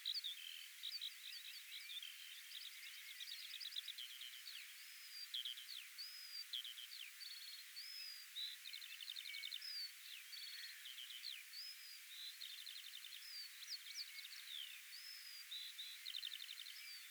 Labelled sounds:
Eurasian Skylark (Alauda arvensis)
- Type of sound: song